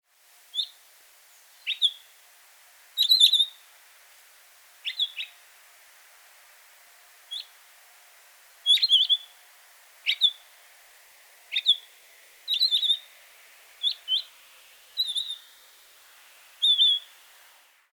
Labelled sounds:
Pine Grosbeak (Pinicola enucleator)
- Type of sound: call
- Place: Torneträsk, Kiruna Municipality, Norrbottens län, Sweden
- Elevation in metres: 360
- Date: 2020-10-05
- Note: First winter/female plumage